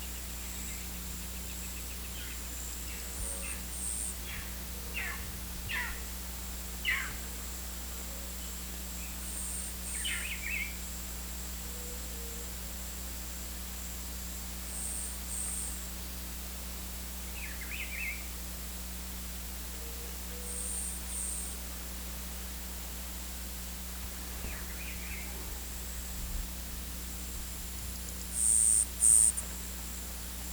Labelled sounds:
Yellow-browed Sparrow (Ammodramus aurifrons)
- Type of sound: song